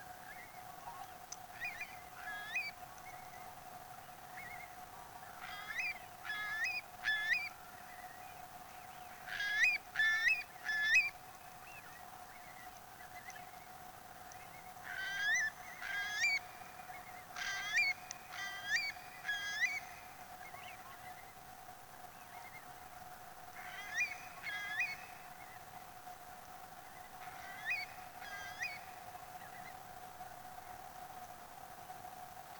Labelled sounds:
Eurasian Curlew (Numenius arquata)
- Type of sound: flight call
- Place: Tacumshin Lake (East End), County Wexford, Ireland
- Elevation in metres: 0
- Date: 2023-12-03 23:30